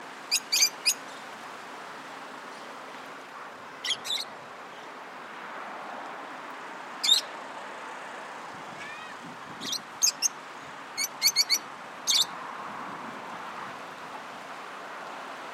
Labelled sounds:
Rosy-faced Lovebird (Agapornis roseicollis)
- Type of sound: call
- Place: Encanto Park, Phoenix, Arizona, United States
- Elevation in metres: 340
- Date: 2013-04-06 15:00
- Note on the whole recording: Calls from a pair sitting outside a presumed nest hole in a palm tree. Last calls on this clip are given while the birds fly away. Recording from the introduced population in Phoenix. Setting is an urban park; recording is lightly filtered to reduce background noise a bit